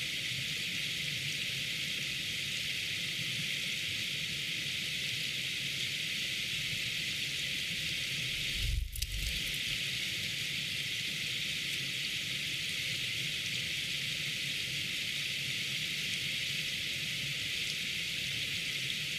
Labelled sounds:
White-throated Dipper (Cinclus cinclus)